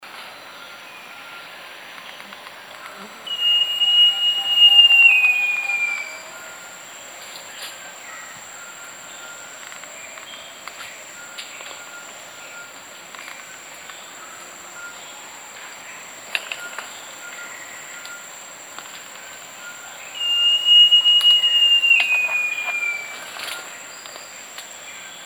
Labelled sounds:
Great Jacamar (Jacamerops aureus)
- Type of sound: song
- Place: Sistema de Trilhas do PPBio, Parque Nacional do Viruá, Caracaraí, Roraima, Brazil
- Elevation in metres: 80
- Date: 2010-07-26 09:30